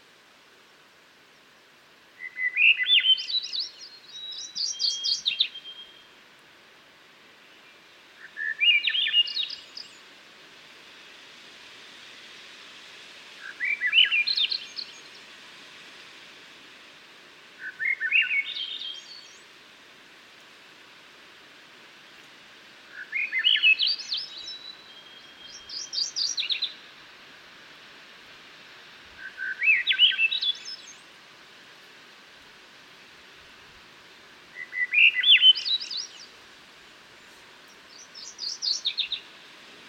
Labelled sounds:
Swainson's Thrush (Catharus ustulatus)
- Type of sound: song